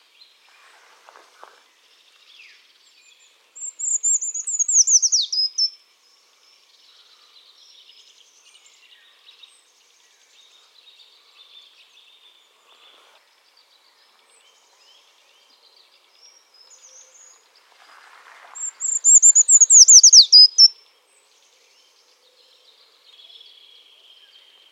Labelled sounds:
Eurasian Treecreeper (Certhia familiaris)
- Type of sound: song
- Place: Jupilles, Sarthe, Pays de la Loire, France
- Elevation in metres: 180
- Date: 2021-03-07 10:30